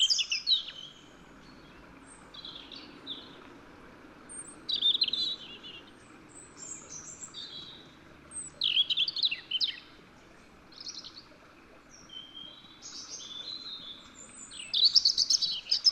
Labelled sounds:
European Robin (Erithacus rubecula)
- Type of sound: song